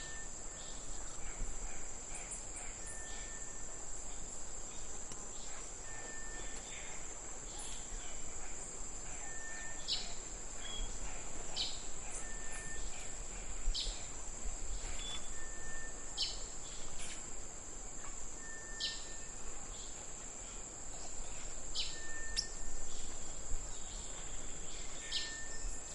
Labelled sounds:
Cinereous Tinamou (Crypturellus cinereus)
- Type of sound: song